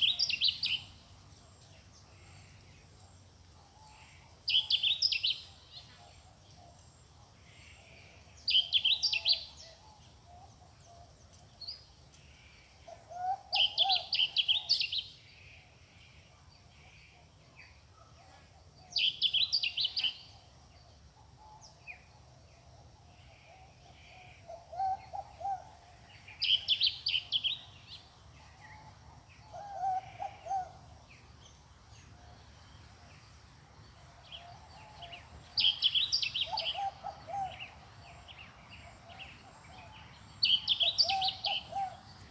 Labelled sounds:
Lemon-bellied Flyrobin (Microeca flavigaster)
- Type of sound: song